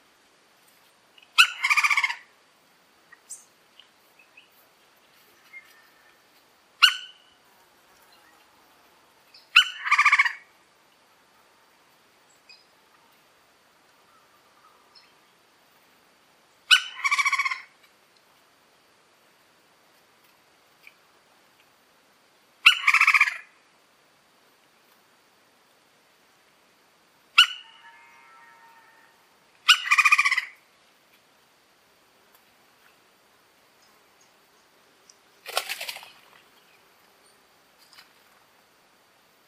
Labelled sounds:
Lineated Woodpecker (Dryocopus lineatus)